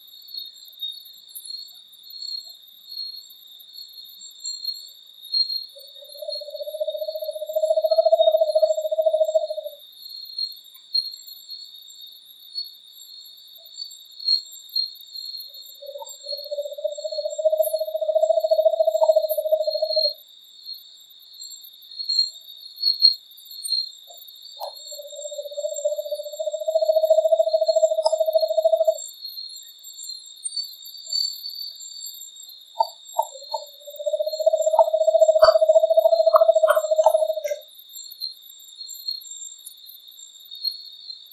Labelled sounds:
Long-tufted Screech Owl (Megascops sanctaecatarinae)
- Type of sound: song
- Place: São Francisco de Paula, FLONA, Rio Grande do Sul, Brazil
- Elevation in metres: 900
- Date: 2018-03-05 19:26